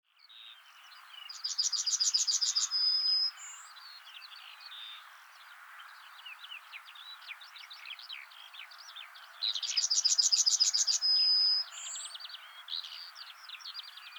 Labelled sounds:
Yellowhammer (Emberiza citrinella)
- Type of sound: song
- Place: Gmina Szreńsk (near Przychód), Mława County, Masovian Voivodeship, Poland
- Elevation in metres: 110
- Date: 2014-04-11 11:00